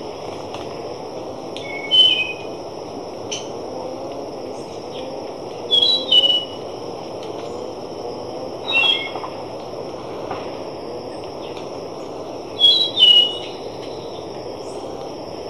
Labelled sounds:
Speckled Nightingale-Thrush (Catharus maculatus)
- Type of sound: song